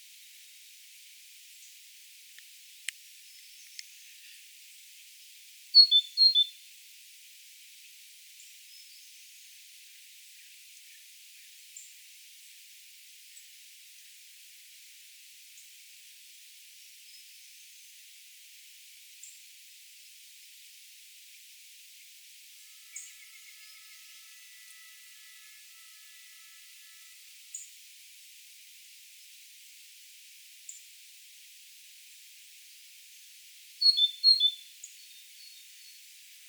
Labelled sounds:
Great Tit (Parus major)
- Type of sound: song